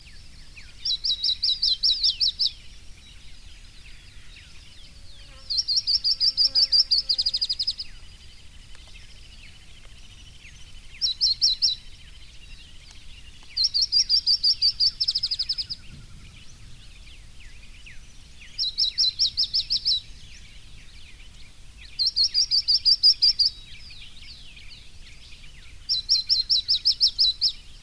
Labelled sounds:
Tropical Gnatcatcher (Polioptila plumbea)
- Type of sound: song
- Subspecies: atricapilla
- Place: Canudos, Bahia, Brazil
- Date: 2004-01-26 05:30
- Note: ID certainty 100%. (Archiv. tape 301 side B track 34 seq. A)